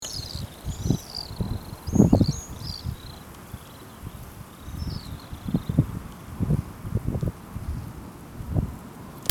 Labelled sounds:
Pacific Swift (Apus pacificus)
- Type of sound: flight call
- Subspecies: pacificus
- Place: Dalian, China
- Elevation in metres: 5
- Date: 2015-05-07 14:00
- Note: a group feeding over wetlands